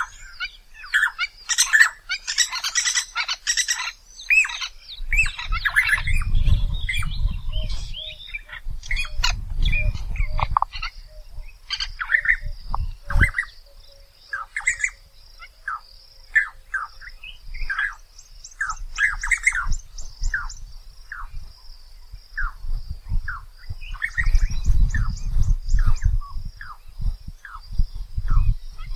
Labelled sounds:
Jacobin Cuckoo (Clamator jacobinus)
- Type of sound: call